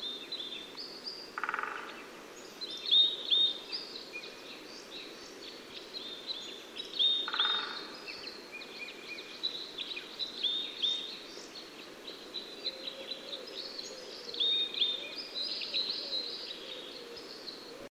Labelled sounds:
Red Crossbill (Loxia curvirostra)